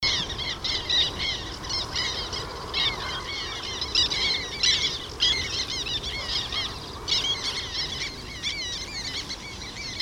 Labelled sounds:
Black Tern (Chlidonias niger)
- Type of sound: call
- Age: adult
- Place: Hercules dammar, Skåne län, Sweden
- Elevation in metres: 0
- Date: 2021-05-10 13:40
- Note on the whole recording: 22 ex födosökte över dammarna under ivrigt lockande